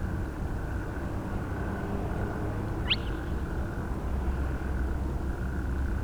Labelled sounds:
Spotted Crake (Porzana porzana)
- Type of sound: nocturnal flight call
- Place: Fléron, Liège, Wallonie, Belgium
- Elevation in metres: 200
- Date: 2023-05-14 03:00